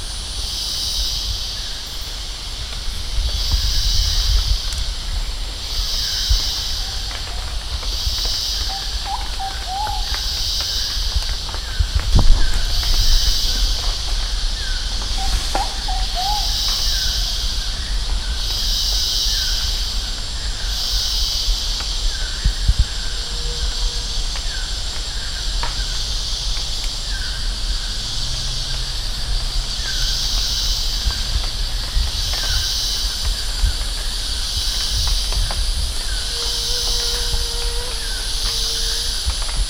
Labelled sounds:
Short-billed Pigeon (Patagioenas nigrirostris)
- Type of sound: song